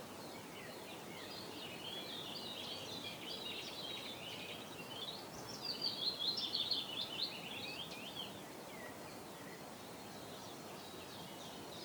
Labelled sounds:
Willow Warbler (Phylloscopus trochilus)
- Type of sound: song